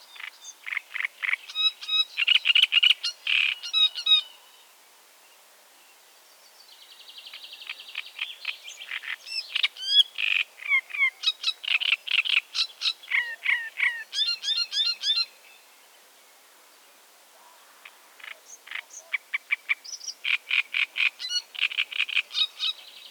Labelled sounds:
Great Reed Warbler (Acrocephalus arundinaceus)
- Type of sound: song